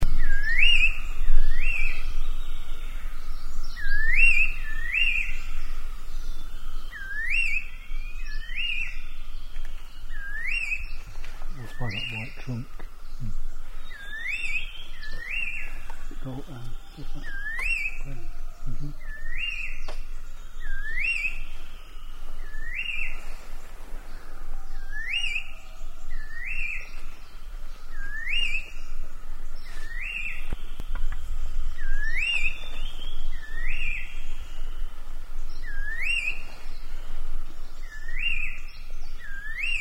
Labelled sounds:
Chestnut-crowned Laughingthrush (Trochalopteron erythrocephalum)
- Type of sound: song
- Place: Eaglenest Wildlife Sanctuary, Arunachal Pradesh, India
- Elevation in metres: 2500
- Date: 2011-04-17 14:30